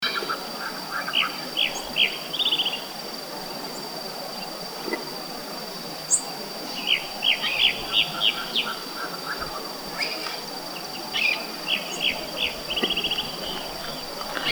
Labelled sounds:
Chalk-browed Mockingbird (Mimus saturninus)
- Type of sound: song
- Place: Cedro - Santa Cruz Cabrália, Bahia, Brazil
- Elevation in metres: 170
- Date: 2012-05-11 06:30
- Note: FNJV 29811 - Casa da Floresta